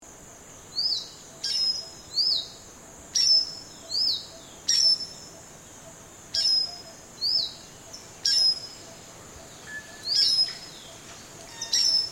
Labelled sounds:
Coleto (Sarcops calvus)
- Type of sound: song
- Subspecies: melanonotus
- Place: Negros; Mt. Canlaon, Philippines
- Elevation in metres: 850
- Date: 2010-04-29
- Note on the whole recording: Previously published on AVoCet as AV10733. Certainty: 100%. ID determined by: not specifically indicated; recordist normally sees birds recorded and indicates if any question. GPS: estimate from Google Earth. could be calls